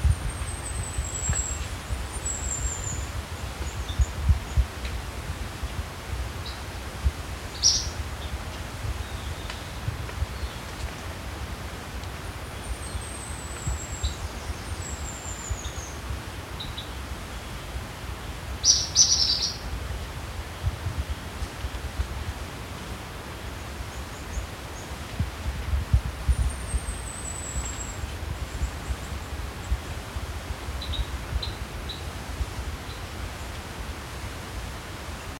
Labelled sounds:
Ornate Flycatcher (Myiotriccus ornatus)